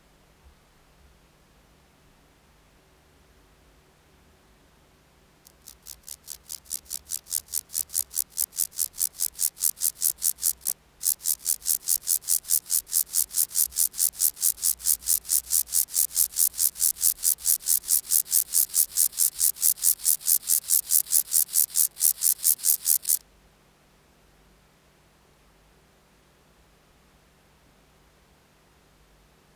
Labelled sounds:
Heath Grasshopper (Chorthippus vagans)
- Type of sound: calling song
- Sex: male
- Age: adult
- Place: Pont-de-Barret, France
- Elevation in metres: 283
- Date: 2009-08-08 16:43
- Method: studio recording